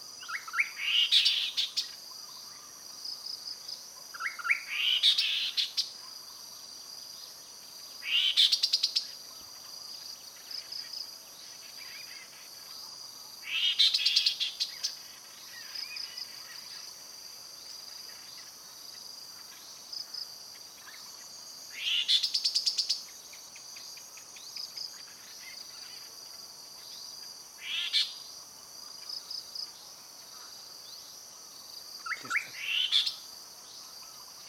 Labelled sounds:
Chestnut-capped Babbler (Timalia pileata)
- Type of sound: call